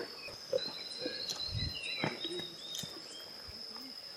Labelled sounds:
Pied Puffbird (Notharchus tectus)
- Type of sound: song
- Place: Sinop, Cascalheiras - Mato Grosso, Brazil
- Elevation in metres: 340
- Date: 2022-09-22 6:47
- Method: in the hand